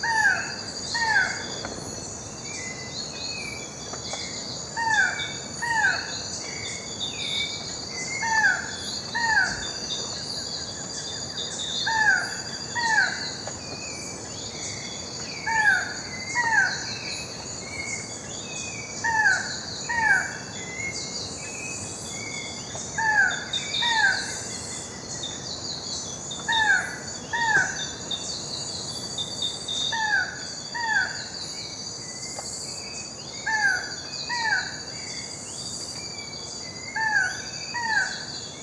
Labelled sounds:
Lined Forest Falcon (Micrastur gilvicollis)
- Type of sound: song